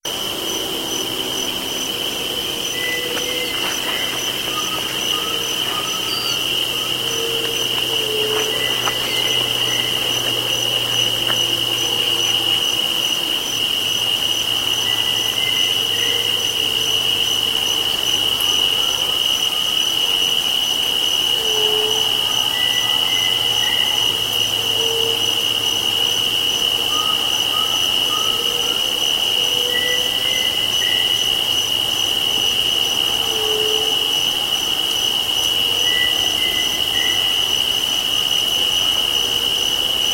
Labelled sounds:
Pheasant Cuckoo (Dromococcyx phasianellus)
- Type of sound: song
- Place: Rosário Oeste, Mato Grosso, Brazil
- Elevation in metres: 200
- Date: 2013-08-03 17:00